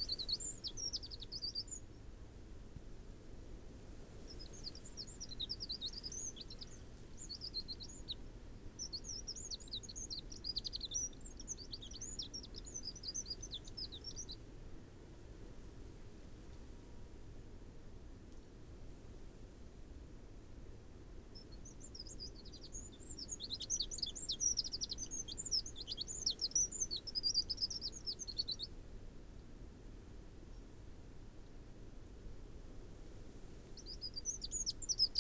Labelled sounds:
Eurasian Wren (Troglodytes troglodytes)